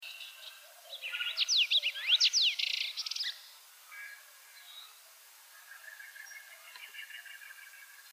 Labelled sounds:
Belding's Yellowthroat (Geothlypis beldingi)
- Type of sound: flight song
- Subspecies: goldmani
- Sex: male
- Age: adult
- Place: San Ignacio Oasis, Mulegé Municipality, Baja California Sur, Mexico
- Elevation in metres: 100
- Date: 2021-04-23 06:29
- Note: male flew up out of a bed of Phragmites a few meters at a rather steep angle and came back down the same way (rather than an inverted 'V'); not heard clearly by me in the field, but it looked like a flight song and it is listening to it; my current suspicion is that about the only singing this species does is in flight